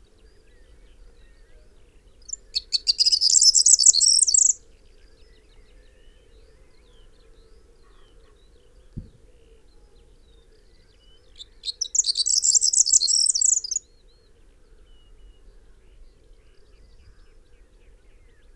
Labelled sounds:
Corn Bunting (Emberiza calandra)